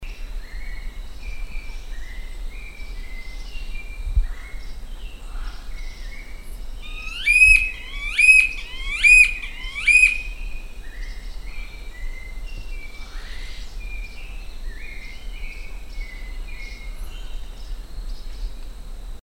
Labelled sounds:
Uniform Woodcreeper (Hylexetastes uniformis)
- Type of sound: song
- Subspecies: uniformis
- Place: Serra dos Caiabis, Alta Floresta - MT, Brazil
- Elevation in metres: 300
- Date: 2006-07-29 06:00